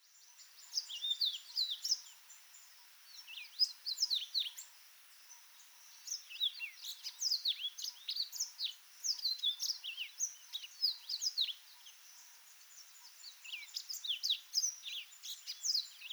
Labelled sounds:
Yellow-fronted Canary (Crithagra mozambica)
- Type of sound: song
- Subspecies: tando
- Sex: male
- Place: Mbuela, Kisantu, Bas-Congo, Congo (Democratic Republic)
- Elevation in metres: 550
- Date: 2017-03-26 07:00